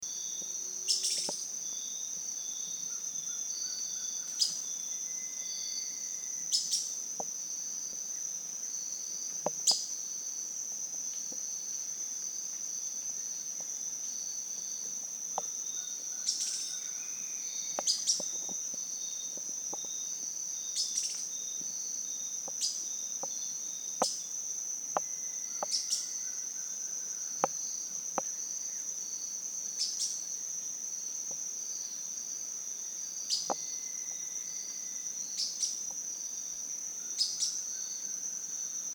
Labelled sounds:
Scaled Antbird (Drymophila squamata)
- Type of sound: call
- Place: Santa Cruz Cabrália, Bahia, Brazil
- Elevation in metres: 130
- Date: 2013-05-10 06:30